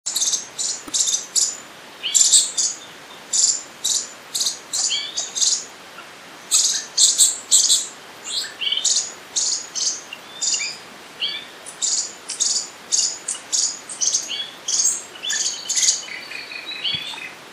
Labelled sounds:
Pallid Spinetail (Cranioleuca pallida)
- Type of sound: song
- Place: Trilha dos Tucanos, Tapirai, São Paulo, Brazil
- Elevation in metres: 750
- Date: 2018-09-12 8:57